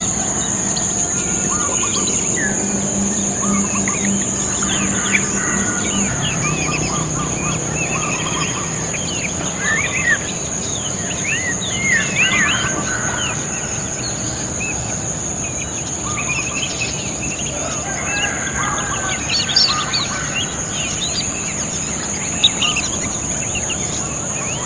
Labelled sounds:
Zebra Dove (Geopelia striata)
- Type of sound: call
- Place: Tempasuk paddyfields, Kota Belud, Sabah, Borneo, Malaysia
- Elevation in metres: 10
- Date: 2013-08-13 10:00